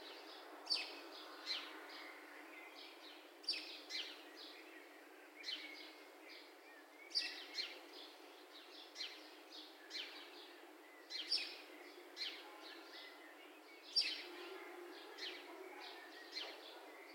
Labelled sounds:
House Sparrow (Passer domesticus)